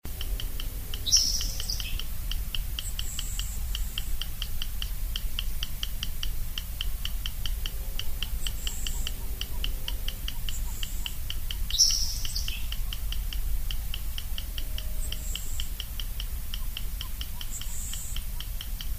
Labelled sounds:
Yellow Rail (Coturnicops noveboracensis)
- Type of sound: song
- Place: Foam Lake No. 276 (near Margo), Division No. 10, Saskatchewan, Canada
- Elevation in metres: 550
- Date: 2013-05-31 23:00